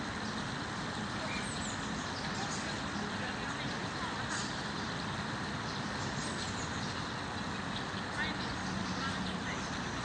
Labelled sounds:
Eurasian Reed Warbler (Acrocephalus scirpaceus)
- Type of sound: song